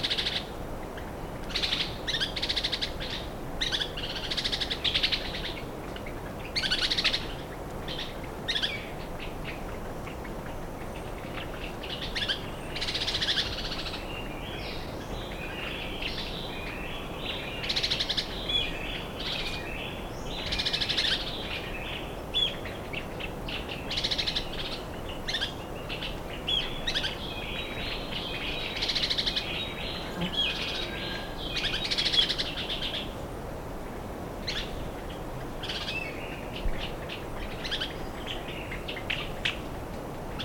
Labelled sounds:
Western Fire-eye (Pyriglena maura)